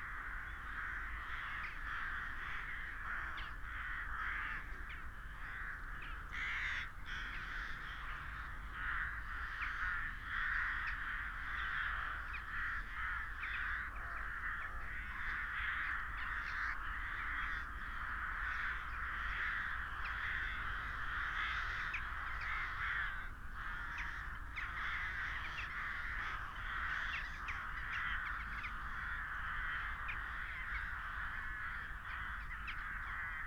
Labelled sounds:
Rook (Corvus frugilegus)